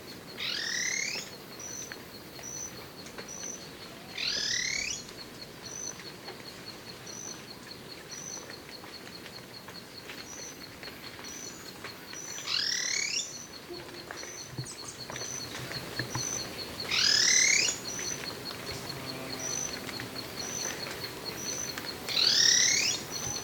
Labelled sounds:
Spot-breasted Wren (Pheugopedius maculipectus)
- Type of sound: call
- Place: Benito Juárez, Quintana Roo, Mexico
- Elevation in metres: 20
- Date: 2016-08-15 07:30